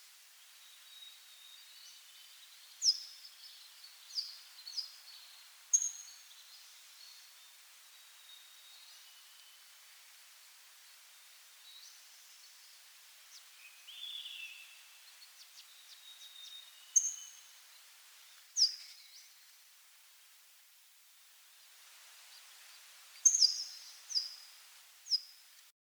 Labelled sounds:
Violet-green Swallow (Tachycineta thalassina)
- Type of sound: call